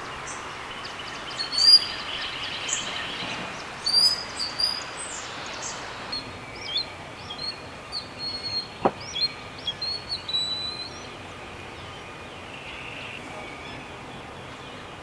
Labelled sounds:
Broad-winged Hawk (Buteo platypterus)
- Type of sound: call